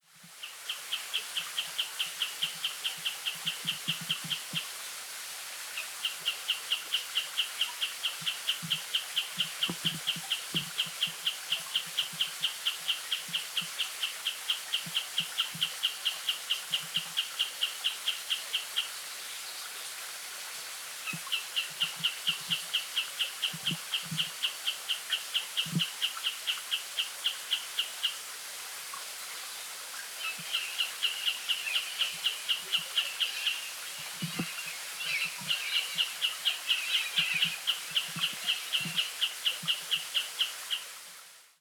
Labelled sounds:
Bolivian Tapaculo (Scytalopus bolivianus)
- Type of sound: song
- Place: Florida, Santa Cruz, Bolivia
- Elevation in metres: 1100
- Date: 2015-08-28 11:30